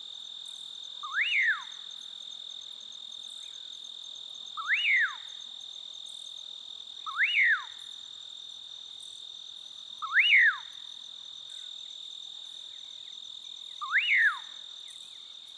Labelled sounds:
Pauraque (Nyctidromus albicollis)
- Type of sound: song